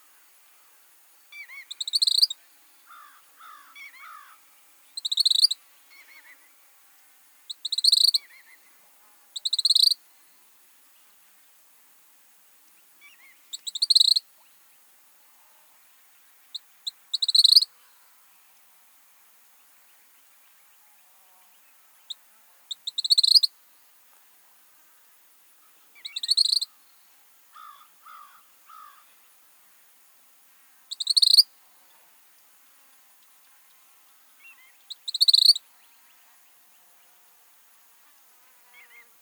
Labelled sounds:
Grey Kingbird (Tyrannus dominicensis)